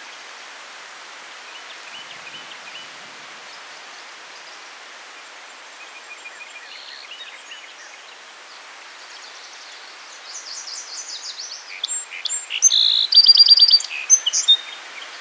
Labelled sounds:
Song Sparrow (Melospiza melodia)
- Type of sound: song